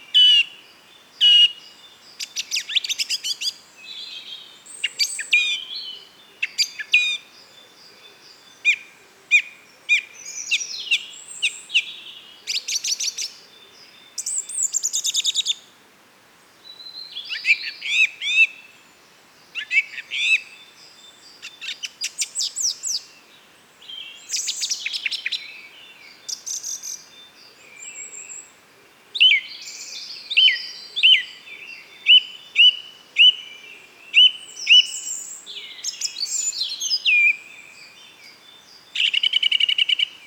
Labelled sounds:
Song Thrush (Turdus philomelos)
- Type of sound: song